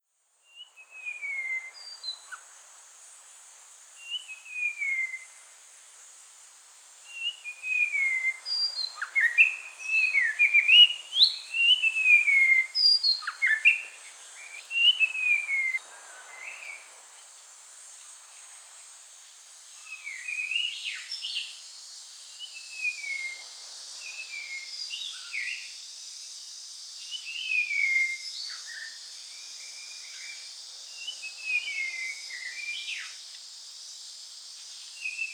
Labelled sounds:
White-vented Shama (Copsychus niger)
- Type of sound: call, song
- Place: St. Paul's Subterranean national park, Palawan, Philippines
- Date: 1985-04-04 09:30